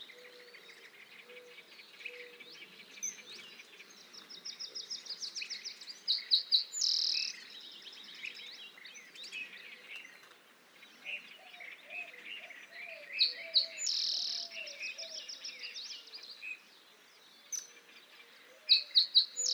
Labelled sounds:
Spotted Towhee (Pipilo maculatus)
- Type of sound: song